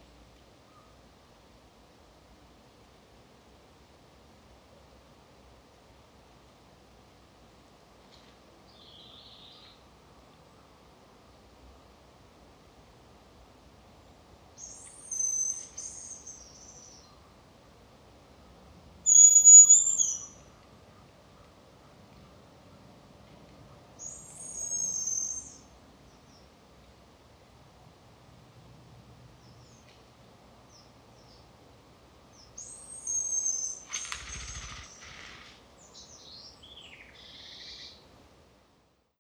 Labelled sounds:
Hazel Grouse (Tetrastes bonasia)
- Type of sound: song, various call types, wing flutter
- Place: Bådahällan, Umeå Municipality, Västerbotten County, Sweden
- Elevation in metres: 0
- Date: 2023-01-27 08:00